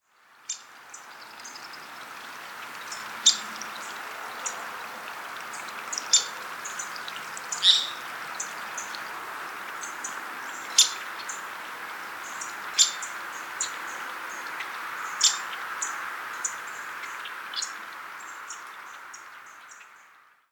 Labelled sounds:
Ladder-backed Woodpecker (Dryobates scalaris)
- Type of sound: call
- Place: Frontera Audubon, Weslaco, Hidalgo County, Texas, United States
- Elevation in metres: 30
- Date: 2019-11-02 10:30